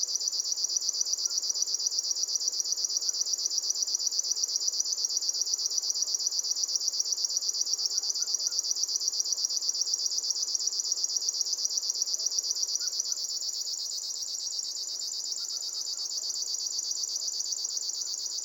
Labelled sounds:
River Warbler (Locustella fluviatilis)
- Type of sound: song